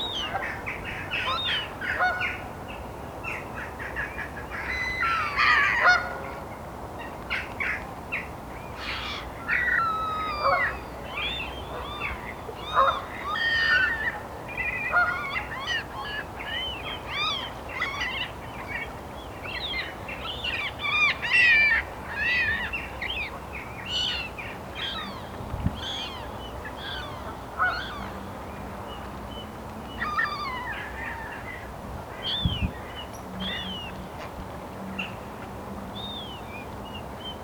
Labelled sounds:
Black-headed Gull (Chroicocephalus ridibundus)
- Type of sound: flight call